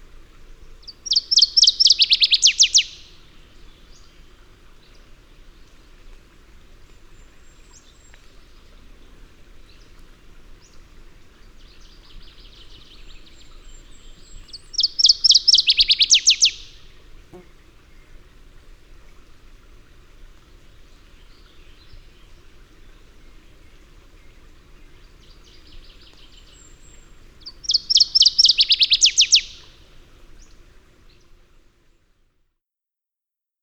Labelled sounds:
Northern Waterthrush (Parkesia noveboracensis)
- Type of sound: song